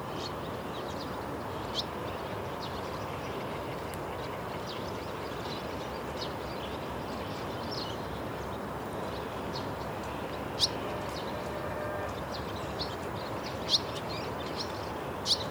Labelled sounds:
Barn Swallow (Hirundo rustica)